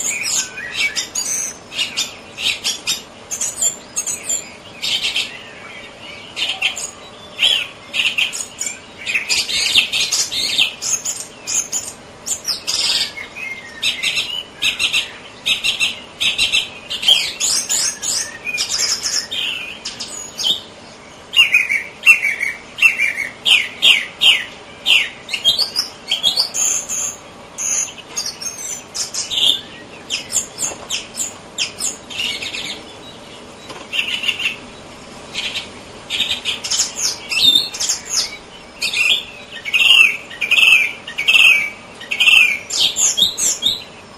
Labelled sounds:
Song Thrush (Turdus philomelos)
- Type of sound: song